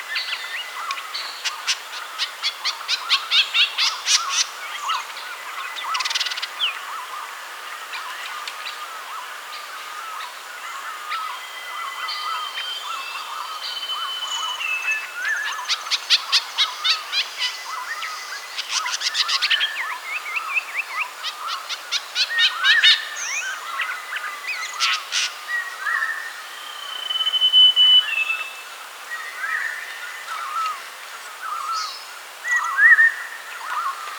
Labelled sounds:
Ashy Woodswallow (Artamus fuscus)